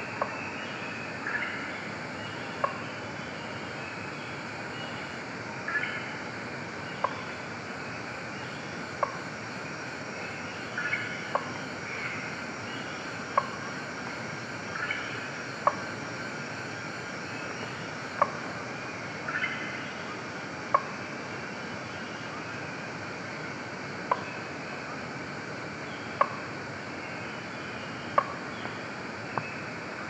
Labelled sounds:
Red-billed Malkoha (Zanclostomus javanicus)
- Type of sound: song